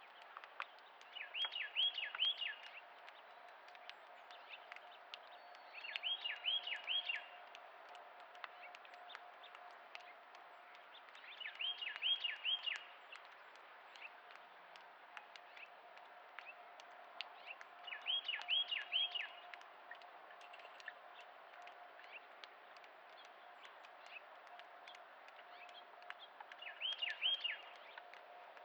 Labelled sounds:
Carolina Wren (Thryothorus ludovicianus)
- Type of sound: song
- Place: Dover, Kent County, Delaware, United States
- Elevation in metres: 10
- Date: 2016-01-25 12:30
- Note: Filtered wind noise